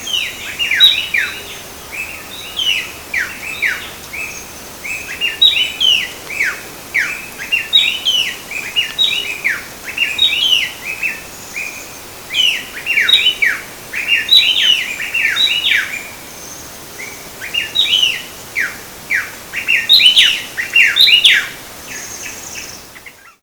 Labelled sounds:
Long-billed Wren (Cantorchilus longirostris)